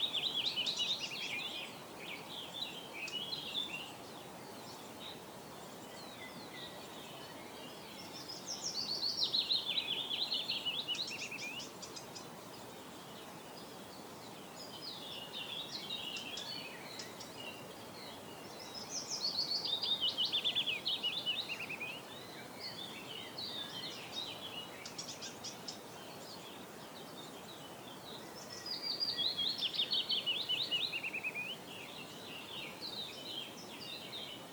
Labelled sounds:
Willow Warbler (Phylloscopus trochilus)
- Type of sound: song